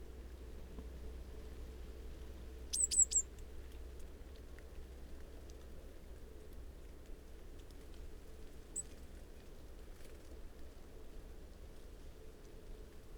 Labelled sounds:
Eurasian Blue Tit (Cyanistes caeruleus)
- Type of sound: call
- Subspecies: obscurus
- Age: adult
- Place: Ryedale District, (near West Lutton), North Yorkshire, England, United Kingdom
- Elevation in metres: 90
- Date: 2020-09-20 07:31
- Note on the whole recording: Blue tit call ... dpa 4060s in parabolic to MixPre3 ... not edited ... background noise ... rain on parabolic